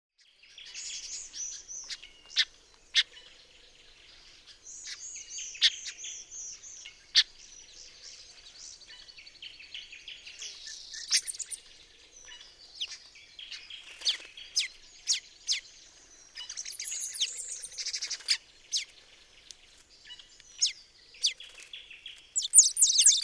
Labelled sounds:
Sakalava Weaver (Ploceus sakalava)
- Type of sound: call, song
- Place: Ifaty spiny forest, Toliara, Madagascar
- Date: 2012-10-17 08:00